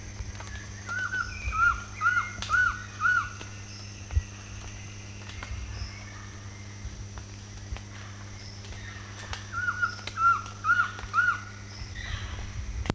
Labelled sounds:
Collared Trogon (Trogon collaris)
- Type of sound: call
- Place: Cocha Cashu Biological Station, Manu National Park, Peru
- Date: 2001-09-06
- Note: two bursts of calling. Habitat: Evergreen lowland forest, Flood plain forest. Ref: CC6A444